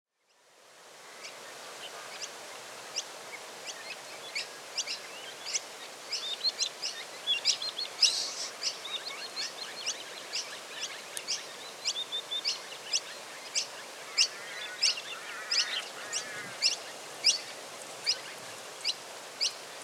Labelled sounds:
Yellow-throated Miner (Manorina flavigula)
- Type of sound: call
- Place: Paroo Darling National Park, New South Wales, Australia
- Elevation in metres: 120
- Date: 2021-10-03 08:00